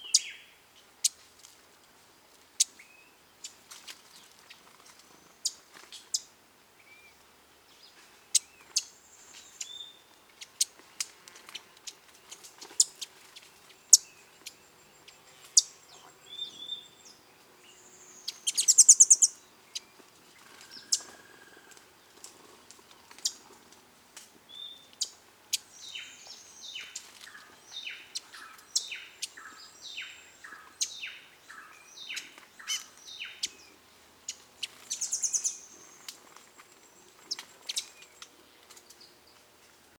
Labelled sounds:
Guira Tanager (Hemithraupis guira)